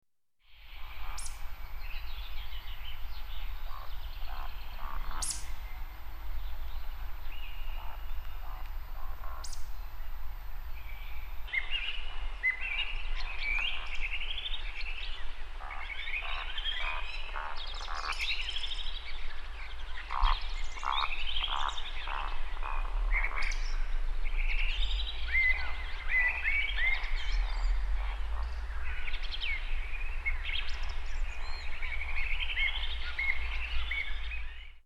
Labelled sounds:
Eurasian Woodcock (Scolopax rusticola)
- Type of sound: song
- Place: Liukkola, Taipalsaari, Finland
- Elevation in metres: 90
- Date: 1986-05-02 23:00